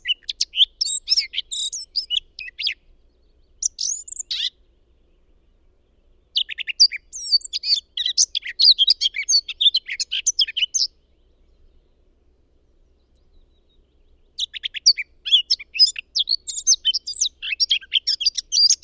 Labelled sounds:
Eurasian Blackcap (Sylvia atricapilla)
- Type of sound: song